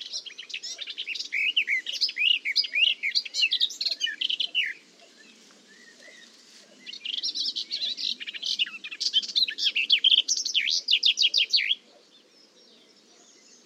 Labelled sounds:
Garden Warbler (Sylvia borin)
- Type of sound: song